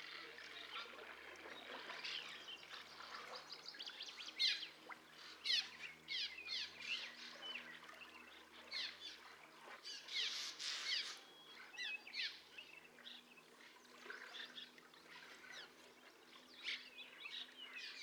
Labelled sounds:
American Cliff Swallow (Petrochelidon pyrrhonota)
- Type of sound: call